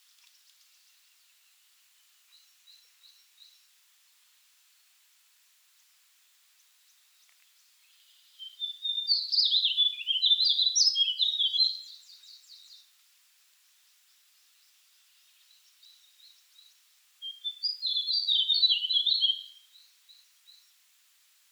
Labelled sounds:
Slaty-backed Flycatcher (Ficedula erithacus)
- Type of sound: song